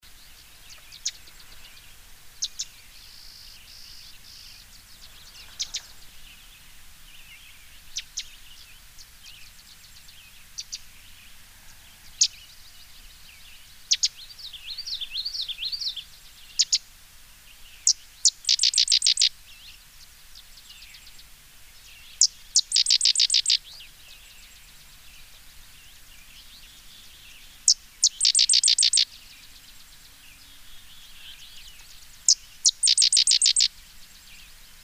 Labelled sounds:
Sedge Wren (Cistothorus stellaris)
- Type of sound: song
- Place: Lavell Township (near Zim), St. Louis County, Minnesota, United States
- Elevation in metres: 400
- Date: 2021-06-19 06:13